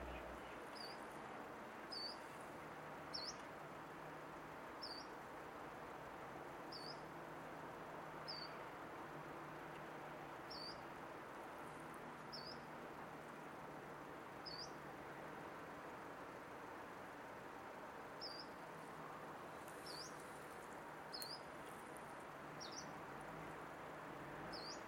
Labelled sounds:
Hume's Leaf Warbler (Phylloscopus humei)
- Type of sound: call
- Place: Czarnków, Powiat czarnkowsko-trzcianecki, Wielkopolskie, Poland
- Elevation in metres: 40
- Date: 2020-12-17 14:30